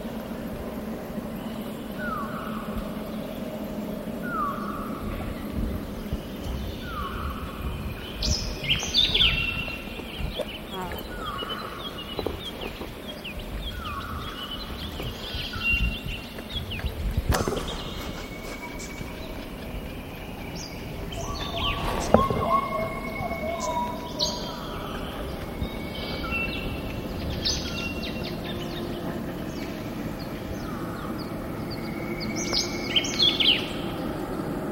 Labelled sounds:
Lemon-bellied Flyrobin (Microeca flavigaster)
- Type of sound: song